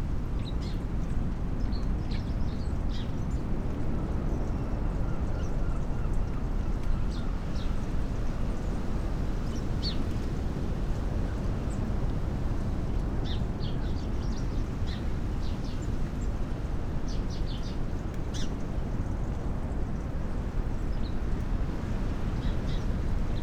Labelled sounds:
Eurasian Tree Sparrow (Passer montanus)